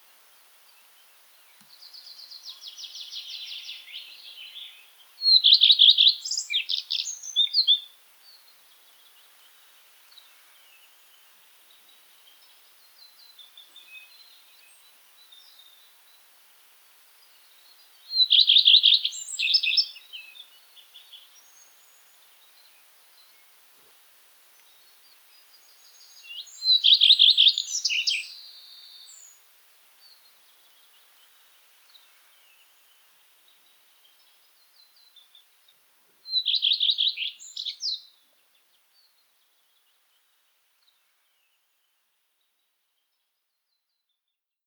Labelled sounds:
Common Redstart (Phoenicurus phoenicurus)
- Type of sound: song